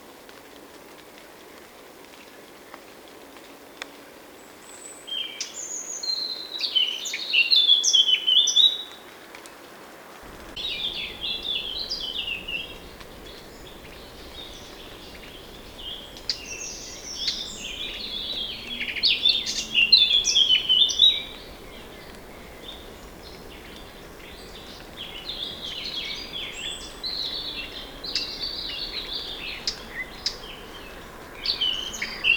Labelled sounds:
Eurasian Blackcap (Sylvia atricapilla)
- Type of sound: song